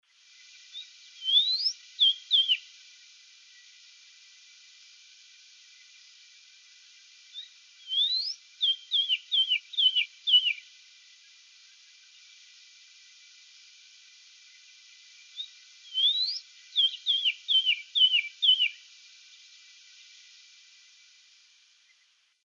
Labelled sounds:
Vermilion Cardinal (Cardinalis phoeniceus)
- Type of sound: song
- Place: Aprox 20 km al W de la ciudad de Riohacha, Municipio Riohacha, La Guajira, Colombia
- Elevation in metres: 20
- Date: 2000-11-01